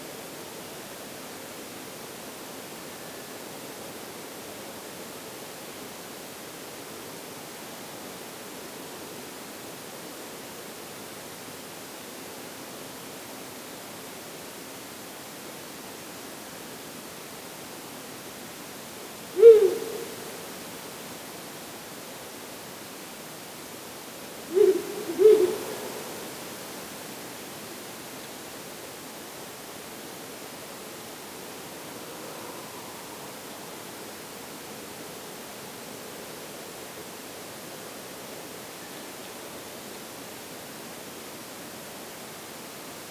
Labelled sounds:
Ural Owl (Strix uralensis)
- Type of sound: duet